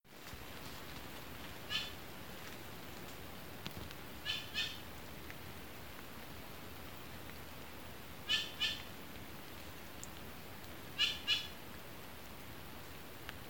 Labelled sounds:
Black-collared Jay (Cyanolyca armillata)
- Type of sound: call, song
- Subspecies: quindiuna
- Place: San Sebastián de La Castellana, municipio El Retiro, departamento de Antioquia, Colombia
- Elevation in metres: 2800
- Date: 2018-05-20 11:45
- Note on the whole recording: Two individuals responding to playback